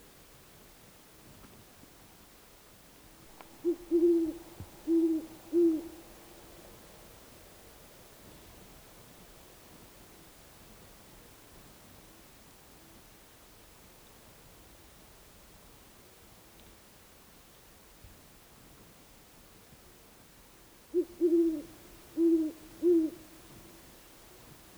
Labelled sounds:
Great Horned Owl (Bubo virginianus)
- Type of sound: song
- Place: Medano-Zapata Ranch, Colorado, United States
- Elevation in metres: 2400
- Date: 2017-03-19 06:08
- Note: A Great Horned Owl, presumed male, at the Zapata Ranch, Alamosa County, Colorado